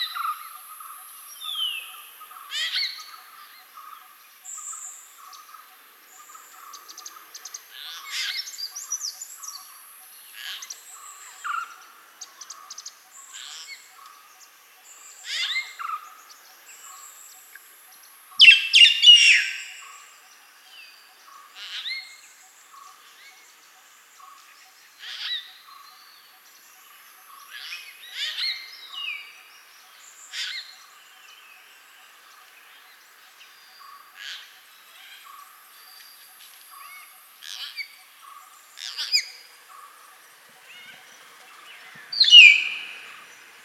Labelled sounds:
Southern Hill Myna (Gracula indica)
- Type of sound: call